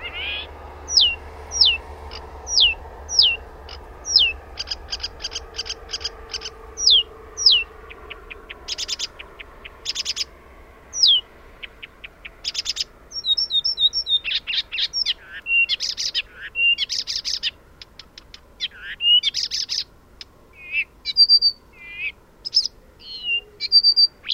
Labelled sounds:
Blyth's Reed Warbler (Acrocephalus dumetorum)
- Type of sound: song